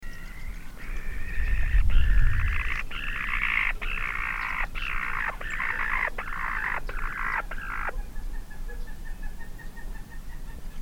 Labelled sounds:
Black Rail (Laterallus jamaicensis)
- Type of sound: call
- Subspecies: tuerosi
- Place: SW shore Lago Junin, Junin dept., Peru
- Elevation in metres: 4100
- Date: 2016-08-16 18:30
- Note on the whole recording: Natural, unprovoked recording of unseen bird, approx 4-5m distance in dense reeds with ~20cm of water. Recording only trimmed and amplified (~6db). Beeping calls of Plumbeous Rail audible as well